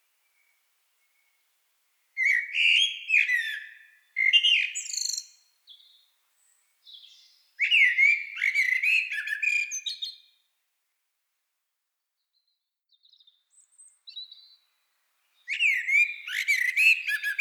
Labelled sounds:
Common Blackbird (Turdus merula)
- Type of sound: dawn song